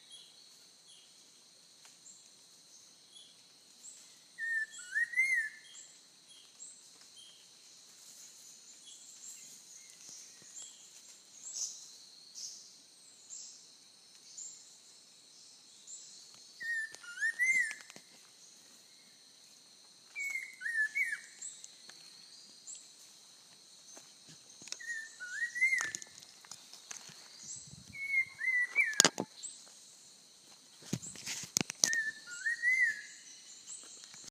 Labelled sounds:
Abbott's Babbler (Malacocincla abbotti)
- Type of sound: song